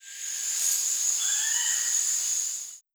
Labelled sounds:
Guianan Cock-of-the-rock (Rupicola rupicola)
- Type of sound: call
- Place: Fredberg, Suriname
- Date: 2023-03-01 15:00